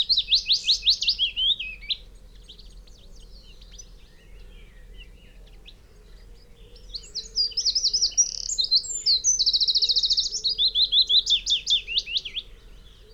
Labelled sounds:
Willow Warbler (Phylloscopus trochilus)
- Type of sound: song